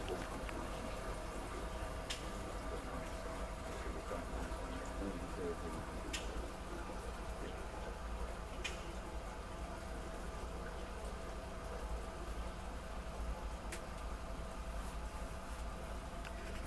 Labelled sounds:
Great-tailed Grackle (Quiscalus mexicanus)
- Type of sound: call
- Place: Tarcoles River mouth, Costa Rica
- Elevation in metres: 2
- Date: 2020-03-04 08:30